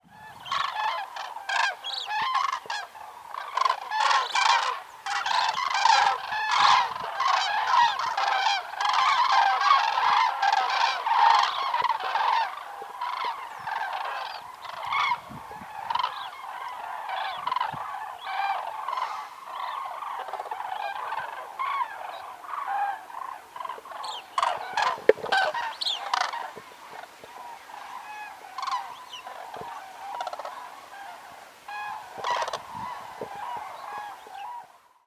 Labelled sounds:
Common Crane (Grus grus)
- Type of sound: flight call
- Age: adult, juvenile
- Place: Arles, Bouches-du-Rhône, Provence-Alpes-Côte d'Azur, France
- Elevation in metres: 0
- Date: 2020-12-22 09:00
- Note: foggy day in Camargue